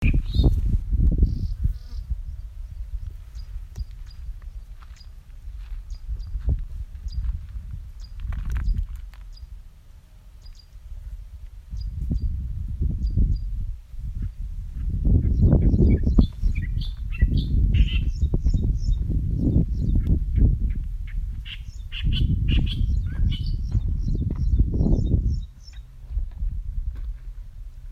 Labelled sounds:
Clamorous Reed Warbler (Acrocephalus stentoreus)
- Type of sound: song
- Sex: male
- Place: Dead Sea Region, Be'er Sheva, South District, Israel
- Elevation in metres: -380
- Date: 2018-03-12 11:30